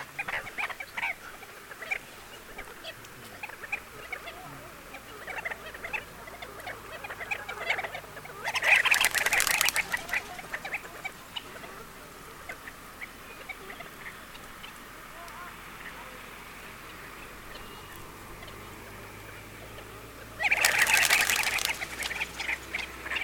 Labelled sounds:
Chestnut-bellied Sandgrouse (Pterocles exustus)